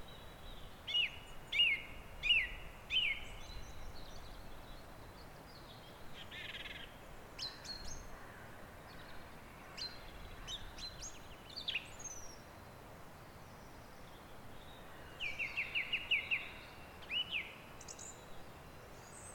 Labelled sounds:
Song Thrush (Turdus philomelos)
- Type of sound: song